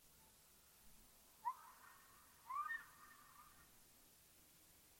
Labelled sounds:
Mute Swan (Cygnus olor)
- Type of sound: flight call
- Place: Uden - Zuid, Netherlands
- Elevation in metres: 10
- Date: 2018-04-07 02:10